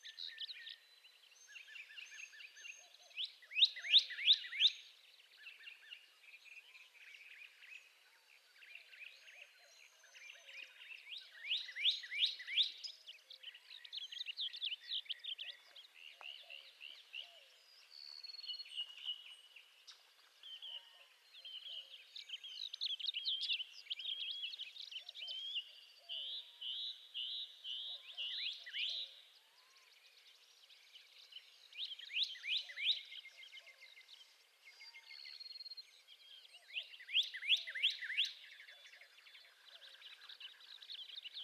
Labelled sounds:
Pyrrhuloxia (Cardinalis sinuatus)
- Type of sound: song